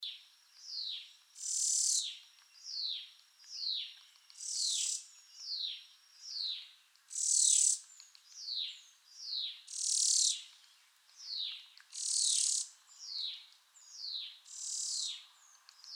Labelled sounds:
Crescent-chested Warbler (Oreothlypis superciliosa)
- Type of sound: song
- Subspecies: sodalis
- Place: Mesa El Campanero, Yécora, Sonora, Mexico
- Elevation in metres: 2100
- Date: 2018-07-28 08:20
- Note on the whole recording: different from any recorded earlier; hiatus between 0:25 and 1:38; best after 3:20